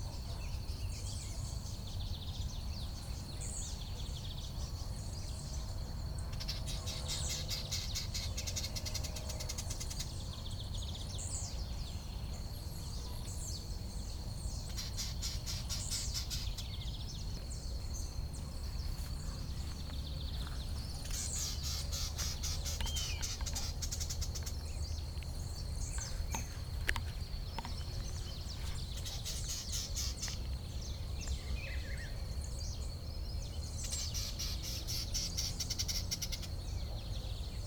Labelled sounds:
Buff-breasted Wren (Cantorchilus leucotis)